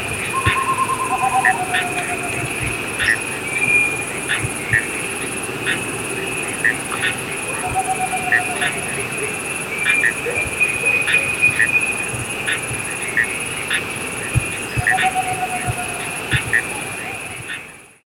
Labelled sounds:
White-throated Screech Owl (Megascops albogularis)
- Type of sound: duet